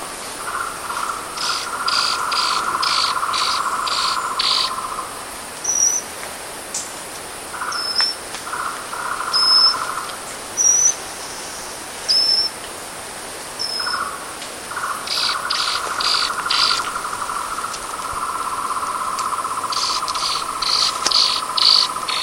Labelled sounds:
Pygmy Cupwing (Pnoepyga pusilla)
- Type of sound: call, song
- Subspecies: rufa
- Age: adult
- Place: Gunug Gede National Park, java, Indonesia
- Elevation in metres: 2300
- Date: 2016-08-16 13:30